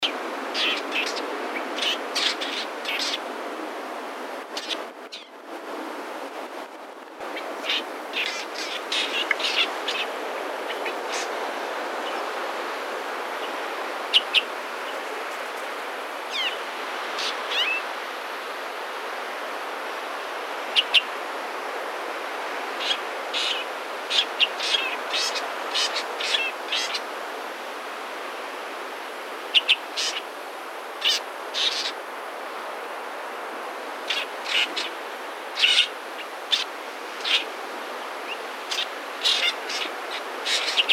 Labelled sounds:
Black Drongo (Dicrurus macrocercus)
- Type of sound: song
- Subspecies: harterti
- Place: Jin Tang Lake, Xiangshan District, Hsinchu City, Taiwan
- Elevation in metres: 0
- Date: 2014-05-08 19:26